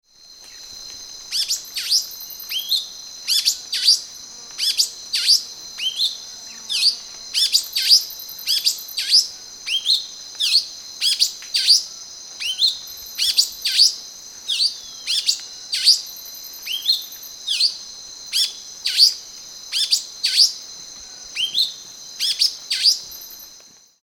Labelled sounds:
Silver-beaked Tanager (Ramphocelus carbo)
- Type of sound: song
- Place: Sinnamary, route de St Elie, French Guiana
- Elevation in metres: 30
- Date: 2010-09-10